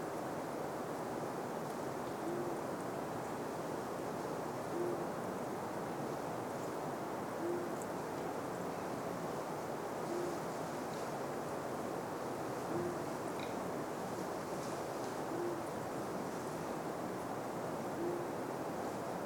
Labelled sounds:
Long-eared Owl (Asio otus)
- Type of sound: song